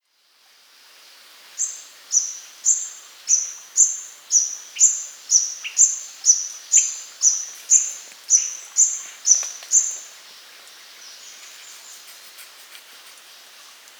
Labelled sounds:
Lovely Sunbird (Aethopyga shelleyi)
- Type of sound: song
- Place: Cayulo Streamside Trail, near Puerto Princesa, Palawan, MIMAROPA, Philippines
- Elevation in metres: 30
- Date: 2024-03-20 08:52